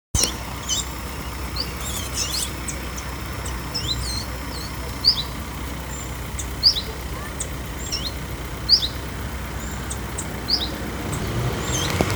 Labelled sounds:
Common Chiffchaff (Phylloscopus collybita)
- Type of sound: 2-syllable, Sweeo-caller, call
- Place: Schleswig-Holstein (near Kronshagen), Schleswig-Holstein, Germany
- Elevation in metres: 30
- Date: 2017-04-29 18:00
- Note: Exaggerated postering, short exitement calls (start of recording). Short calls of a second bird (normal Chiffchaff) in the same bush